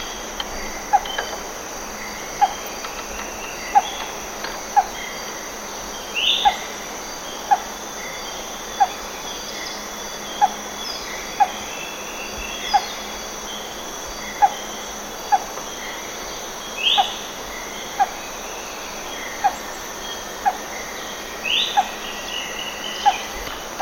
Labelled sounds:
Red-throated Barbet (Psilopogon mystacophanos)
- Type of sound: call
- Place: Borneo Rainforest Lodge, Danum Valley, Sabah, Borneo, Malaysia
- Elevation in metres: 170
- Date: 2015-11-14 16:30